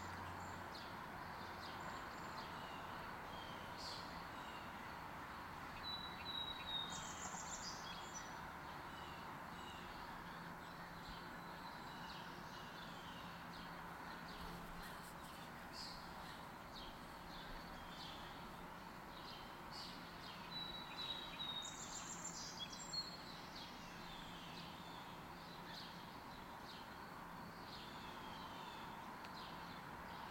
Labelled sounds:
Song Sparrow (Melospiza melodia)
- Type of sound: song